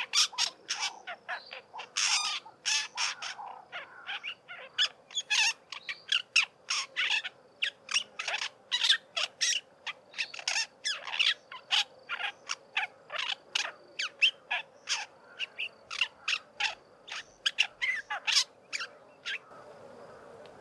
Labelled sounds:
Fork-tailed Drongo (Dicrurus adsimilis)
- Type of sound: song